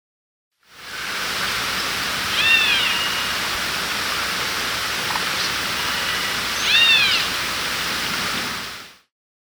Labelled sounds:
Mountain Firetail (Oreostruthus fuliginosus)
- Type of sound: call
- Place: Tari Gap, above 'Ambua Lodge', Southern Highlands, Papua New Guinea
- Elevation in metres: 2700
- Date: 1993-10-04 08:00